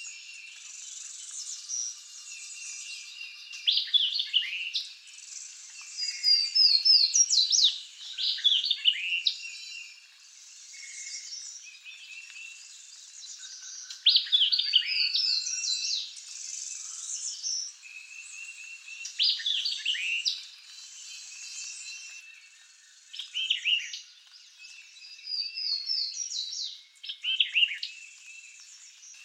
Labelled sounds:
White-eyed Vireo (Vireo griseus)
- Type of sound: dawn song